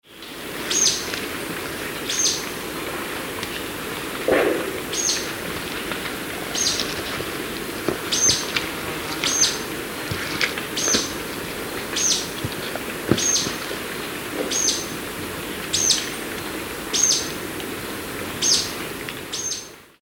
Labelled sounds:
Rufous-breasted Flycatcher (Leptopogon rufipectus)
- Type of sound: call
- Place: Napo: 'Cabañas San Isidro', 1-2 km SW Cosanga, Ecuador
- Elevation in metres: 2100
- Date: 1995-07-13 09:05